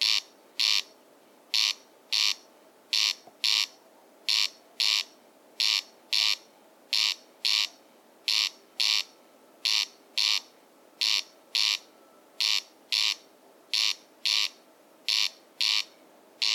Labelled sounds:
Corn Crake (Crex crex)
- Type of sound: song